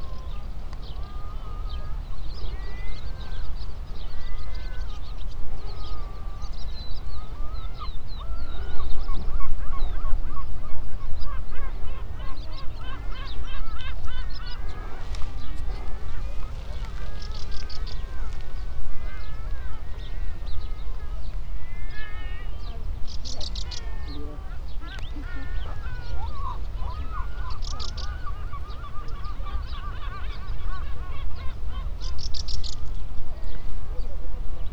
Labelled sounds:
Yellow-legged Gull (Larus michahellis)
- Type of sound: call, song, People
- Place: Paphos, Paphos, Cyprus
- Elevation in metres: 0
- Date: 2024-04-08 07:30